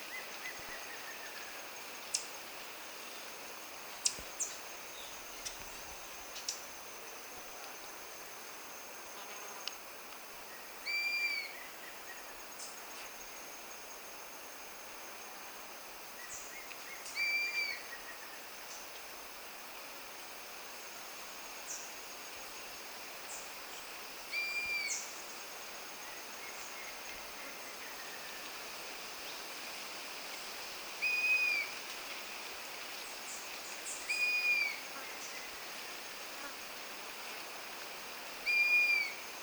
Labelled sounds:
Dusky-capped Flycatcher (Myiarchus tuberculifer)
- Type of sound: call